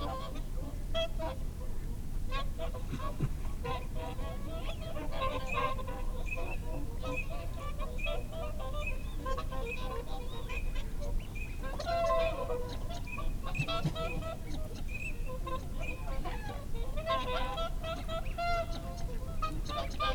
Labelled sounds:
Whooper Swan (Cygnus cygnus)